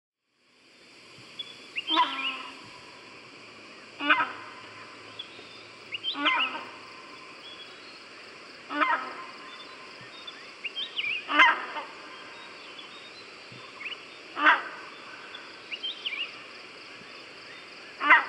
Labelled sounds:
Rhinoceros Hornbill (Buceros rhinoceros)
- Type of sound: call
- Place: Base of new road to Fraser's Hill. The Gap, Pahang, Malaysia
- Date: 2014-05-28 07:00